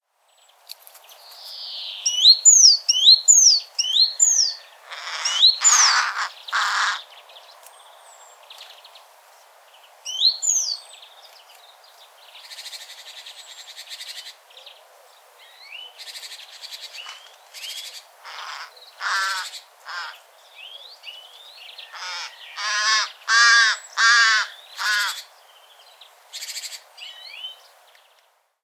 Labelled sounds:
Carrion Crow (Corvus corone)
- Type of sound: call
- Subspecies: corone
- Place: Germany Heide-Ruesdorf, Dithmarschen, Schleswig-Holstein, Germany
- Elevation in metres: 7
- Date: 2013-02-24 09:05